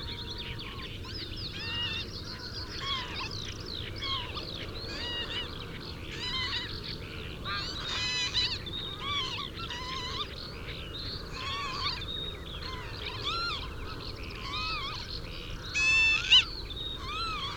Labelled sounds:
Northern Lapwing (Vanellus vanellus)